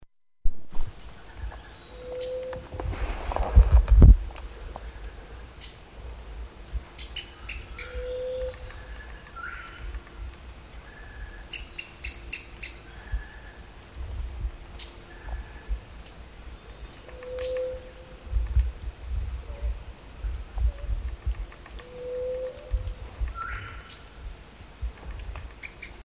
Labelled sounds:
Pallid Dove (Leptotila pallida)
- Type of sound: song
- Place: Quebrada Faical, Tumbes National Reserve, Peru
- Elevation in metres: 560
- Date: 2003-11-16 08:07